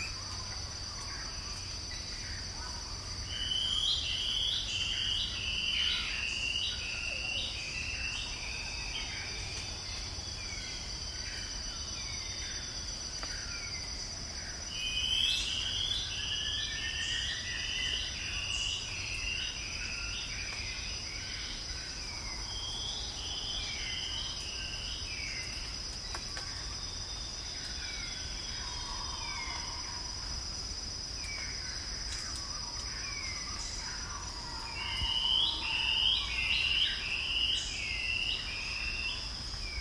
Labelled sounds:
White-throated Antbird (Oneillornis salvini)
- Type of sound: song